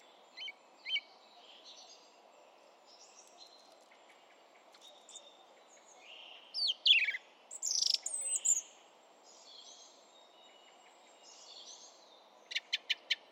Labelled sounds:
Song Thrush (Turdus philomelos)
- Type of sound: song